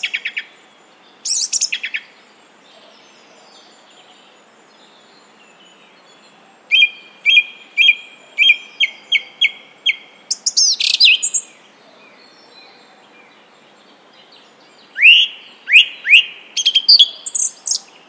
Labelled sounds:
Song Thrush (Turdus philomelos)
- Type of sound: song